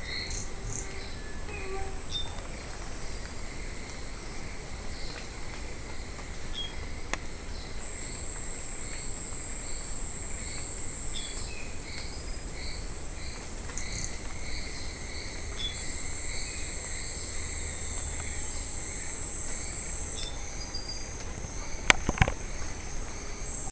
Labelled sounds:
Fiery-capped Manakin (Machaeropterus pyrocephalus)
- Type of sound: song